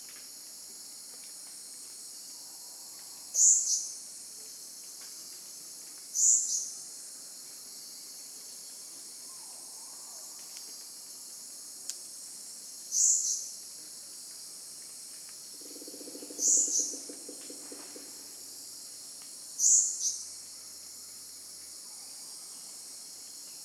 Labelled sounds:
Crimson-breasted Flowerpecker (Prionochilus percussus)
- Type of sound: call